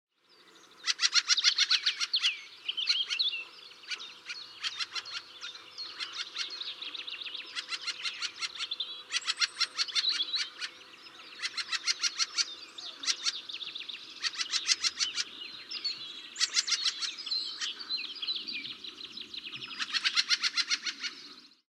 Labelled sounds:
Ring Ouzel (Turdus torquatus)
- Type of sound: call
- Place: Le Dévoluy, Hautes-Alpes, Provence-Alpes-Côte d'Azur, France
- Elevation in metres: 1000
- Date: 2011-05-17